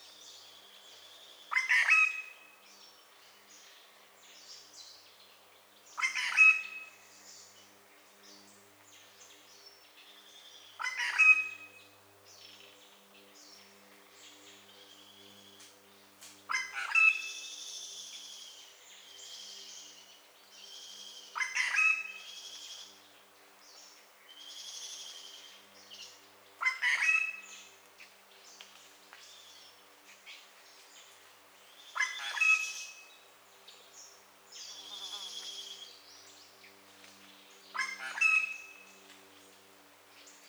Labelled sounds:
Grey Treepie (Dendrocitta formosae)
- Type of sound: call
- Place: Doi Suthep-Pui NP, Thailand
- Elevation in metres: 1700
- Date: 2018-11-27 12:17